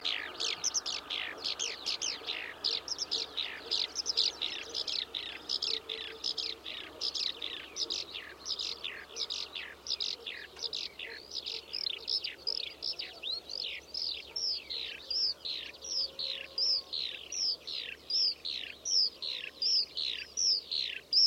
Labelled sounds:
Oriental Skylark (Alauda gulgula)
- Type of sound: song
- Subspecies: inopinata
- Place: Aba Zangzuqiangzuzizhizhou, Sichuan Sheng, China
- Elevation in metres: 3400
- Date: 2016-06-09 07:30